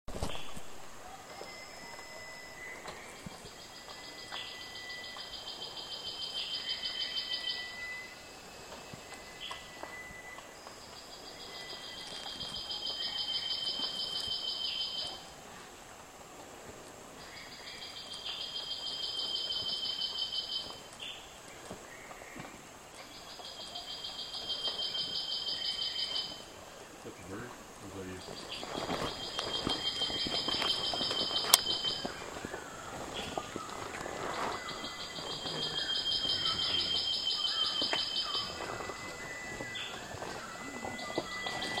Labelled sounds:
Hooded Monarch (Symposiachrus manadensis)
- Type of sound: call
- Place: Karawari Lodge, East Sepik Province, Papua New Guinea
- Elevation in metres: 50
- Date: 2010-07-19 10:00
- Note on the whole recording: A loud Ochre-collared Monarch is overlaid on the Hooded Monarch call, which is the rising whistle at the start of the cut